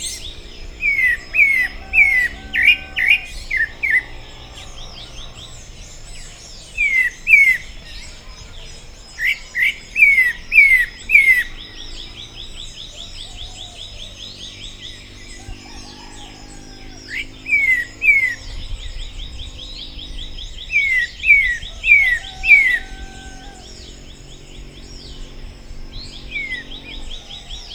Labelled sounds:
Pale-breasted Thrush (Turdus leucomelas)
- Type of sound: song